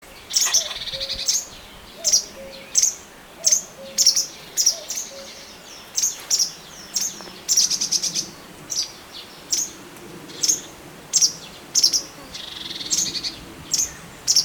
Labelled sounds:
White Wagtail (Motacilla alba)
- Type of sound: alarm call
- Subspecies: alba
- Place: Cheboksary, gorod Cheboksary, Республика Чувашская - Чувашия, Russian Federation
- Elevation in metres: 190
- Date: 2014-06-08 11:00